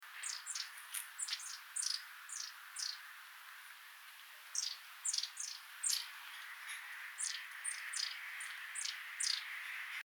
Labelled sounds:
Long-tailed Tit (Aegithalos caudatus)
- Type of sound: call
- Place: Szczecin, Zachodniopomorskie, Poland
- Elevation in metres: 30
- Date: 2023-08-31 08:30
- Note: flock ca 10 birds